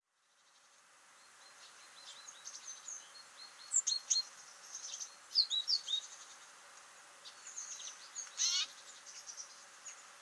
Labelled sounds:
Brambling (Fringilla montifringilla)
- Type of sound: call
- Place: Landsort, Nynäshamn Municipality, Stockholms län, Sweden
- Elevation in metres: 10
- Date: 2021-10-08 09:30